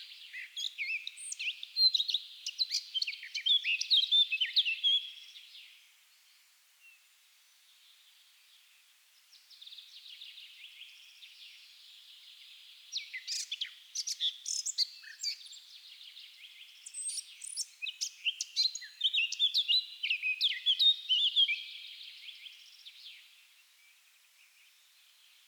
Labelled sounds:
Eurasian Blackcap (Sylvia atricapilla)
- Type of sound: song